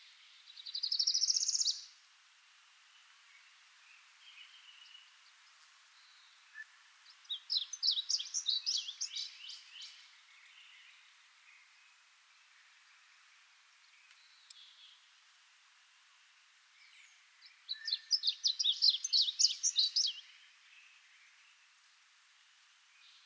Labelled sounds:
Varied Bunting (Passerina versicolor)
- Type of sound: song